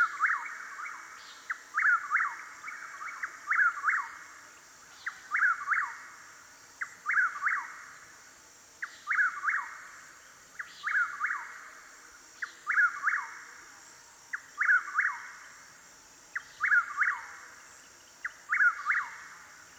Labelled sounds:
Chuck-will's-widow (Antrostomus carolinensis)
- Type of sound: song